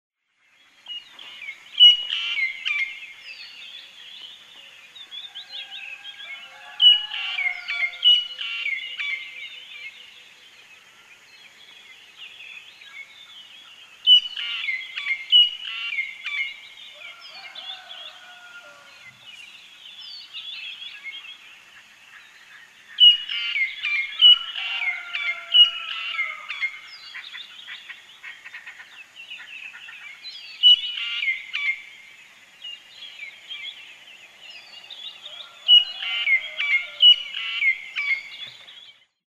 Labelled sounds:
Fork-tailed Drongo (Dicrurus adsimilis)
- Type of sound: dawn song
- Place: Roy's Rest Camp, Namibia
- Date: 2016-11-22 5:00